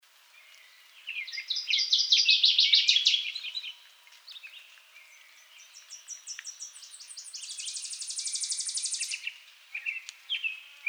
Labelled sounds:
Northern Waterthrush (Parkesia noveboracensis)
- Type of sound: song
- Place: Luyben Mainline Access Road, Liard Highway, British Columbia, Canada
- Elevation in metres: 500
- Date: 2014-06-15 17:47